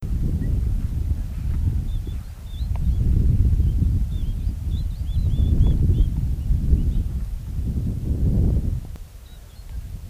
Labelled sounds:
Hunstein's Mannikin (Lonchura hunsteini)
- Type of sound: call, flight call
- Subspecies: nigerrima
- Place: Lovongai Rural LLG (near Taskul), Kavieng District, New Ireland Province, Papua New Guinea
- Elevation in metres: 20
- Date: 2002-04-02 08:30